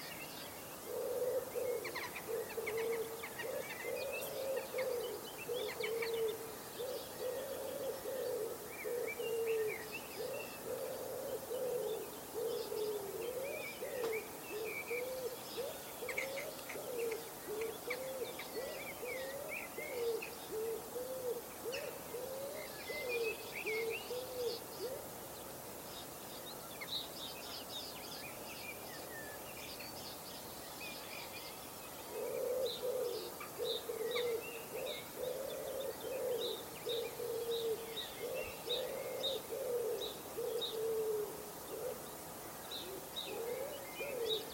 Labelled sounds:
Common Wood Pigeon (Columba palumbus)
- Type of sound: call
- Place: Brederolaan, Eindhoven, Noord-Brabant, Netherlands
- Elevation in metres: 20
- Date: 2019-04-21 06:27